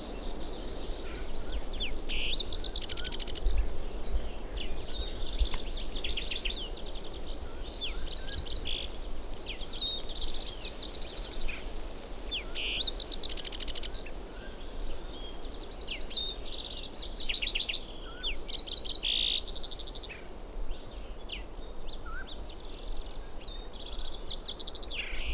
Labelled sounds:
Green-tailed Towhee (Pipilo chlorurus)
- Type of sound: song
- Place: Antelope Valley, Sierra County, California, United States
- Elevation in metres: 1620
- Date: 2010-06-15 06:47